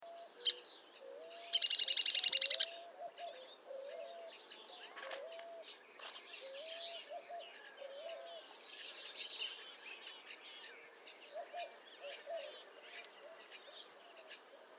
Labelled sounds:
Ladder-backed Woodpecker (Dryobates scalaris)
- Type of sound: call
- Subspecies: cactophilus
- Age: adult
- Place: Silver Creek, Perilla Mountains, Cochise County, Arizona, United States
- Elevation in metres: 1300
- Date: 2020-05-21 09:30
- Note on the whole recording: chip calls and whinnies, interval shortened at 0:58